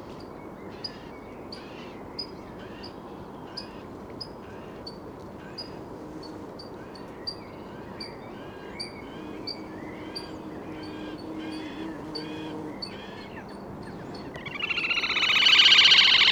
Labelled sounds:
Little Grebe (Tachybaptus ruficollis)
- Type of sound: song